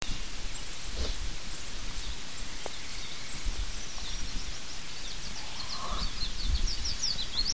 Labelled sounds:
Lacrimose Mountain Tanager (Anisognathus lacrymosus)
- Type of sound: song
- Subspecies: yariguierum
- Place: Lepipuerto, Serrania de los Yariguies, Colombia
- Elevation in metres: 2900
- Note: Faint recording (myioborus much louder)